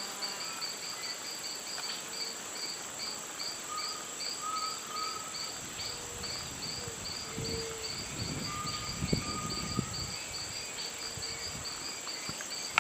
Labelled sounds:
Undulated Tinamou (Crypturellus undulatus)
- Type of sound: song